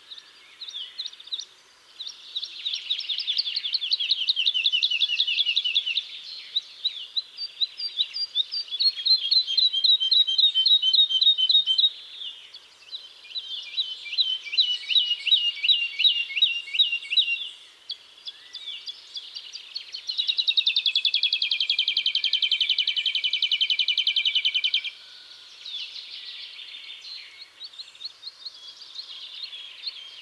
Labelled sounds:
Woodlark (Lullula arborea)
- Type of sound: song